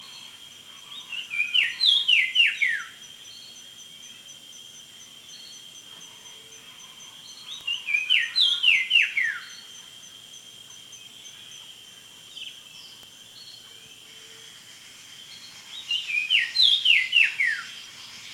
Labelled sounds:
Sumichrast's Wren (Hylorchilus sumichrasti)
- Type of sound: song
- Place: Vega del Sol area, Oaxaca, Mexico
- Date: 2003-04-17 09:00
- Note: ID certainty 100%. (Archiv. tape 169 side A track 8 seq. B)